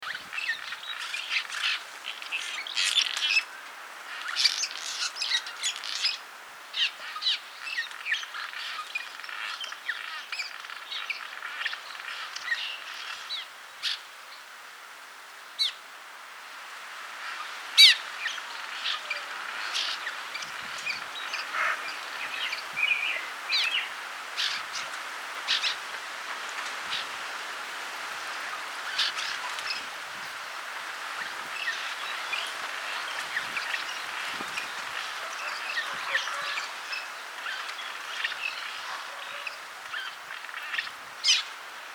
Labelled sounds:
American Cliff Swallow (Petrochelidon pyrrhonota)
- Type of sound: call
- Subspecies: pyrrhonota
- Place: Maclaran River, Denali Highway (near Cantwell), Matanuska-Susitna, Alaska, United States
- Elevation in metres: 900
- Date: 2015-06-10 06:41
- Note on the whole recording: Calls near nests